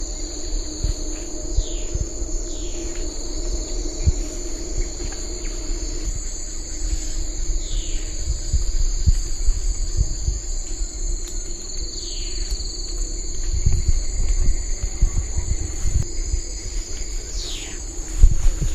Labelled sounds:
White-crowned Manakin (Pseudopipra pipra)
- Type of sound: call
- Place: Allpahuayo-Mishana Reserve, Loreto, Peru
- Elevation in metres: 100
- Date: 2006-10-11 10:00